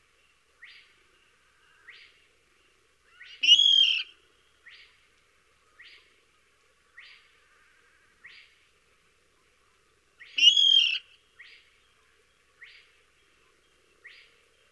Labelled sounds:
Water Rail (Rallus aquaticus)